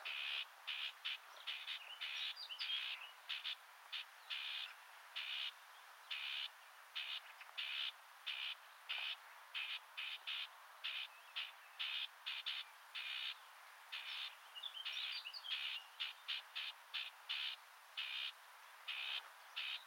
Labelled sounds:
Common Whitethroat (Curruca communis)
- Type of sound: alarm call